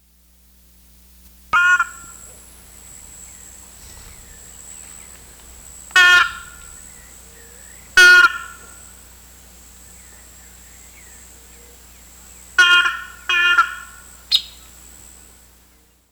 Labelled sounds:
Sharp-tailed Ibis (Cercibis oxycerca)
- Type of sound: flight call
- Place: Finca La Bretaña, Vereda Guaracuara, San Luis de Palenque, Casanare, Colombia
- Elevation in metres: 190
- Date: 2012-07-07 08:00
- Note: sabana, dos aves en vuelo.Reference:OHMJPLCA2110